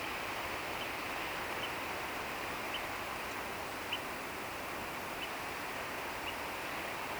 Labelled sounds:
Kentish Plover (Charadrius alexandrinus)
- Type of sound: call, flight call, nocturnal flight call
- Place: Arrondissement d'Arles (near Arles), Bouches-du-Rhone, Provence-Alpes-Côte d'Azur, France
- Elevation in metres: 0
- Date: 2022-04-08 05:00